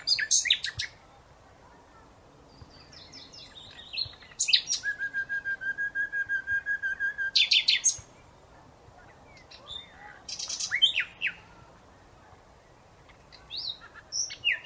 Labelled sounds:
Common Nightingale (Luscinia megarhynchos)
- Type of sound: song